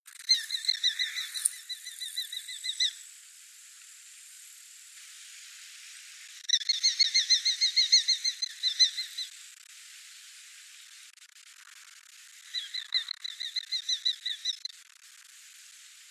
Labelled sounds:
Amur Falcon (Falco amurensis)
- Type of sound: call
- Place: Numrog Gol, Mongolia
- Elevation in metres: 999
- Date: 2010-08-10 10:30
- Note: Alarm calls of a male